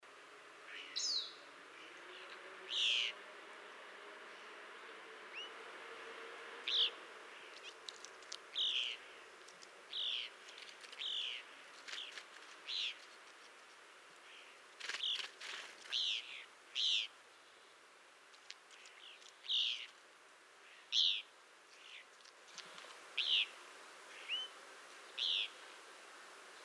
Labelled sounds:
Hooded Grosbeak (Hesperiphona abeillei)
- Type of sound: call
- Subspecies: pallida
- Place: Mesa de Arturo area, above Urique, Chihuahua, Mexico
- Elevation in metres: 2100
- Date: 2013-08-12 12:34
- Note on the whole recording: family group foraging low in bushes with berries; I think adult calls and begging calls